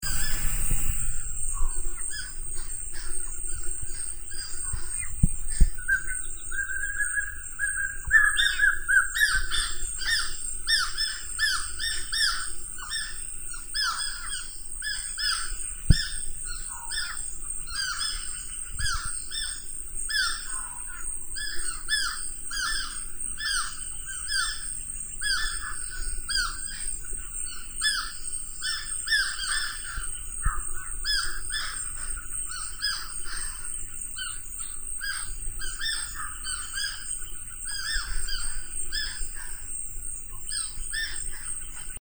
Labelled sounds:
Papuan Babbler (Garritornis isidorei)
- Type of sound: call
- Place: Nimbokrang, Jayapura, Papua, Indonesia
- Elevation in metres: 50
- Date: 2019-07-15 17:00